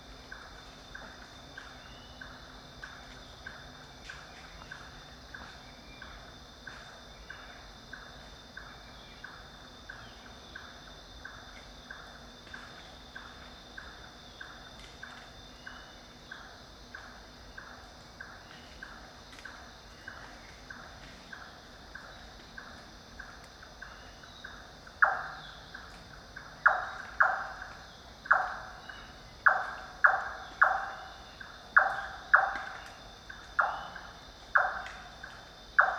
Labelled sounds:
Large-tailed Nightjar (Caprimulgus macrurus)
- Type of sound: song